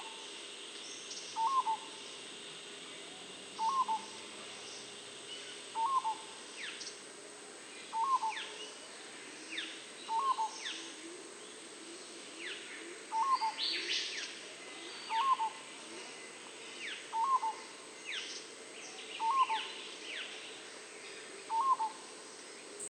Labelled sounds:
Peaceful Dove (Geopelia placida)
- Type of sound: song